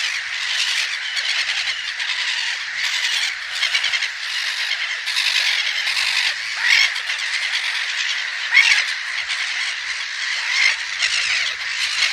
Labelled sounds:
Black-headed Gull (Chroicocephalus ridibundus)
- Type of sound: colony background with hatchlings